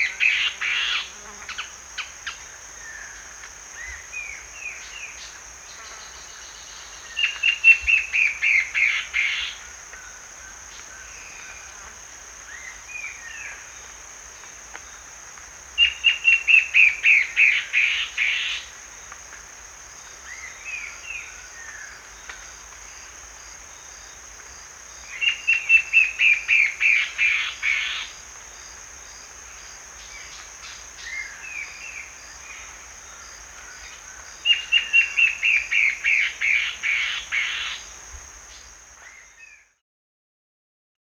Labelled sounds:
Peruvian Warbling Antbird (Hypocnemis peruviana)
- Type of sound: song